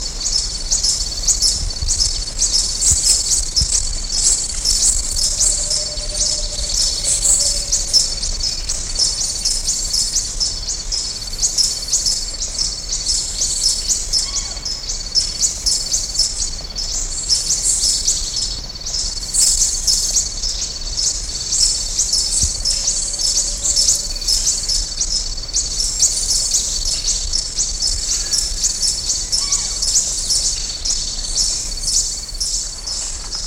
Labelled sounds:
Scaled Antpitta (Grallaria guatimalensis)
- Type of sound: song
- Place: Lower escalera, Bolivar, Venezuela
- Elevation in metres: 200
- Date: 1994-10-22 05:30
- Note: ID certainty 100%. (Archiv. tape 13 side B track 26 seq. A)